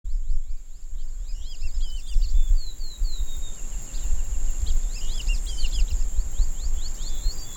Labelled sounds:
Black-bellied Whistling Duck (Dendrocygna autumnalis)
- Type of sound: flight call
- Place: Pantano de Potrerillos, Cortés, Honduras
- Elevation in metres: 40
- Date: 2016-07-31 08:30